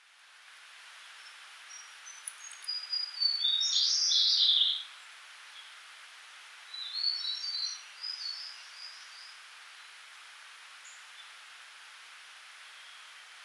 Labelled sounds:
Slaty-bellied Tesia (Tesia olivea)
- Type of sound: song
- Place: Phou Sam Soum, Xiangkhouang, Laos
- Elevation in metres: 2400
- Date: 2022-04-09 10:15